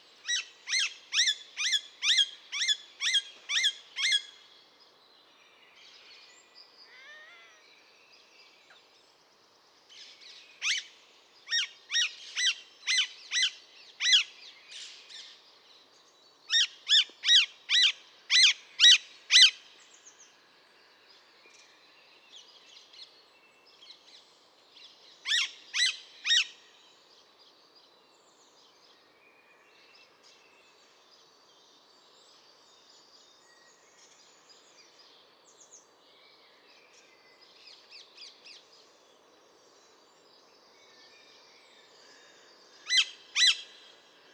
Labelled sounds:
Alexandrine Parakeet (Psittacula eupatria)
- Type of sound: alarm call, call, flight call, song, series of calls
- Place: Antony, Hauts-de-Seine, Île-de-France, France
- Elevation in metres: 60
- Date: 2021-03-14 07:30